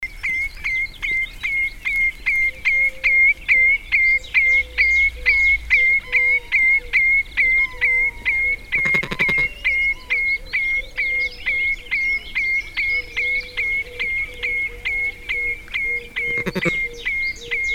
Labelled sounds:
Common Redshank (Tringa totanus)
- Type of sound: call, song
- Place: United Kingdom Dervaig, Argyll and Bute, Scotland, United Kingdom
- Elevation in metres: 0
- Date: 2011-05-02 07:35